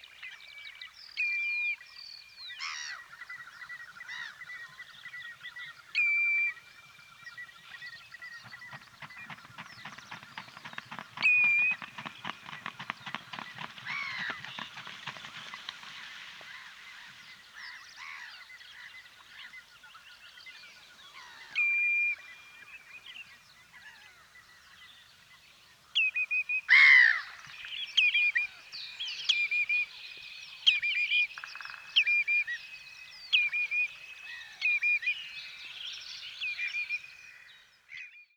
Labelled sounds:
Common Redshank (Tringa totanus)